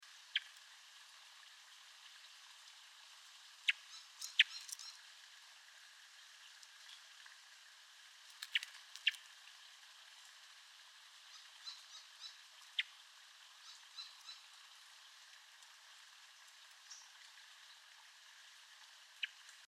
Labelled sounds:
Hermit Thrush (Catharus guttatus)
- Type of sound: call
- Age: adult
- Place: San Bernardino National Wildlife Refuge, Cochise County, Arizona, United States
- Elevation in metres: 1100
- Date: 2020-09-20 10:33
- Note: four meters up in a willow tree; audubonensis group, migrant, scarce at this lowland location